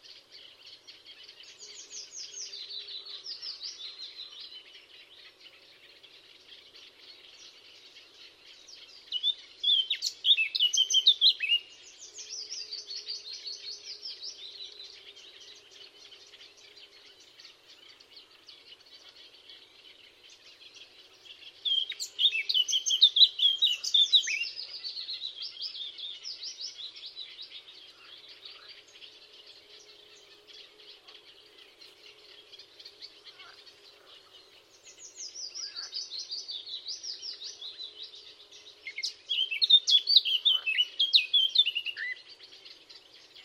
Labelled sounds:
Eurasian Blackcap (Sylvia atricapilla)
- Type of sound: song